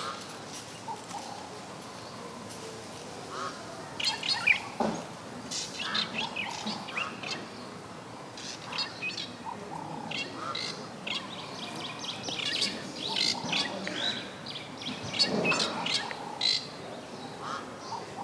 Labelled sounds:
Fork-tailed Drongo (Dicrurus adsimilis)